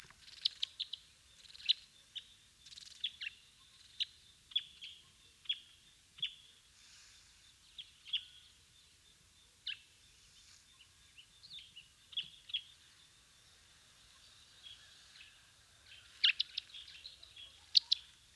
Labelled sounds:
Grey Silky-flycatcher (Ptiliogonys cinereus)
- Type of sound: flight call
- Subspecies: cinereus
- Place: San Pablo Etla, San Pablo Etla, Oaxaca, Mexico
- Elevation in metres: 1900
- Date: 2021-04-16 08:30